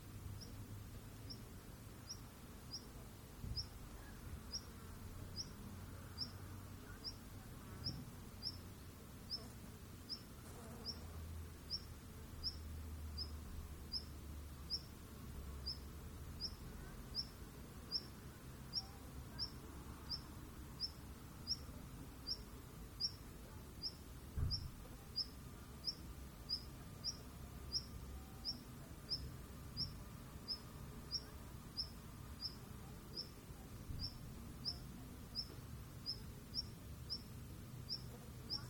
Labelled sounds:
Black Redstart (Phoenicurus ochruros)
- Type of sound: call
- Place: Region Hannover (near Uetze), Niedersachsen, Germany
- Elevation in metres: 60
- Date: 2021-08-15 12:55
- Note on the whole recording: Tascam DR-05X – Unattended DayMiG recording - not modified. Habitat: House gardens